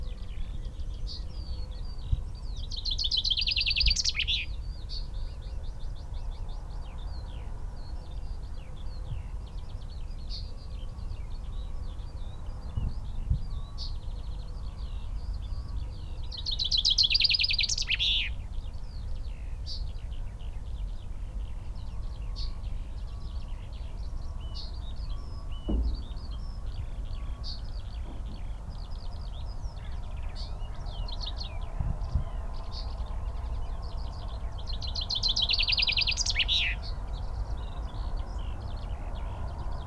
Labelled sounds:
Common Chaffinch (Fringilla coelebs)
- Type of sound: song
- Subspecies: coelebs
- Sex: male
- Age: adult
- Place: Ryedale District, (near Helperthorpe), North Yorkshire, England, United Kingdom
- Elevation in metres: 90
- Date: 2021-03-01 07:41
- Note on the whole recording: Chaffinch song ... upward facing SASS to Zoom H5 ... taken from extended unattended recording ... background noise